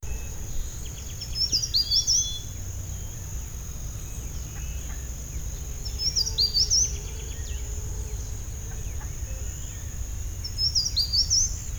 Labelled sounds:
Isthmian Wren (Cantorchilus elutus)
- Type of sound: song
- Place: Finca Bayano (La Jagua Marsh), Panama
- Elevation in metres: 0
- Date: 2018-01-19 06:38
- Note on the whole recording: I uploaded three recordings of the same Plain Wren. In the first (XC409731), the wren sang a simple, 3-element song. After making that recording, I walked away. However, I was drawn back because he started singing a slightly more-complex song, so I recorded that (XC409732). I again walked away, but the wren stepped-up his singing even more, to a 5- or 6-element song, so I recorded that as well (XC409733)